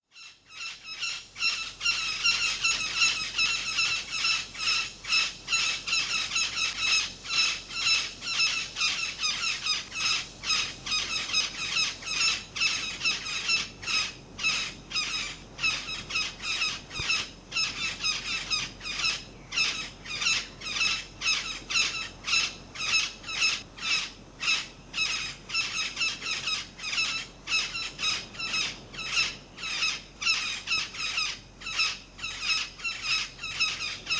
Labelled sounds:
Blue-naped Parrot (Tanygnathus lucionensis)
- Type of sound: call
- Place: St. Paul's Subterranean national park, Palawan, Philippines
- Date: 1985-04-05 14:30
- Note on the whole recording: calls of two birds